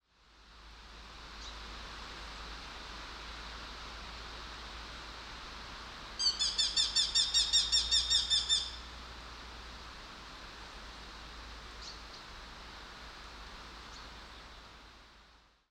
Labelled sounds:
Eurasian Hobby (Falco subbuteo)
- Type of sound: call
- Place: Hällögern; Västerbotten, Sweden
- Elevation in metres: 0
- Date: 2022-08-04 10:30